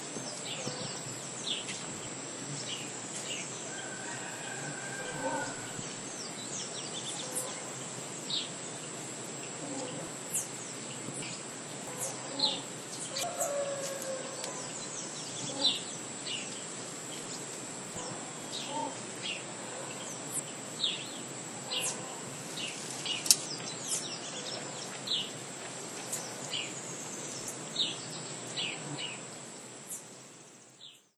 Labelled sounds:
Least Bittern (Ixobrychus exilis)
- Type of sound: song